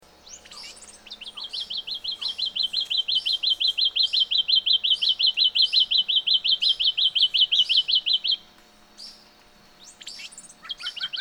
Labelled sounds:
Olivaceous Greenlet (Hylophilus olivaceus)
- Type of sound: song
- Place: Wildsumaco, 5km NW Guagua Sumaco, Napo, Ecuador
- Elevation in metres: 1300
- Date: 2011-01-26 08:00